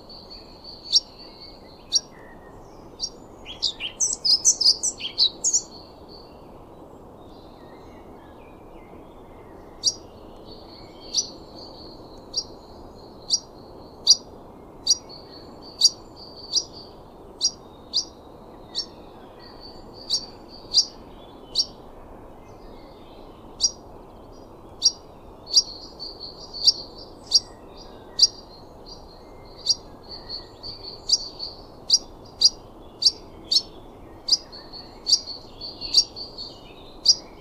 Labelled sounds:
European Pied Flycatcher (Ficedula hypoleuca)
- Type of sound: song